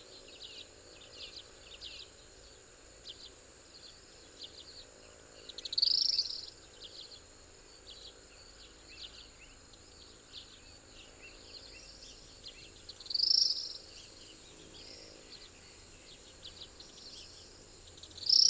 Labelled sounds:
Tropical Kingbird (Tyrannus melancholicus)
- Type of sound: song